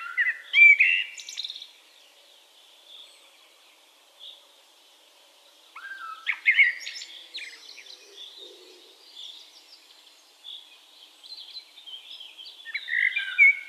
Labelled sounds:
Common Blackbird (Turdus merula)
- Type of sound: song